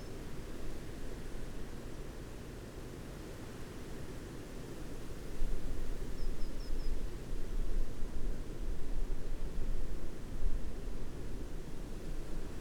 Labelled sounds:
Dunnock (Prunella modularis)
- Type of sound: call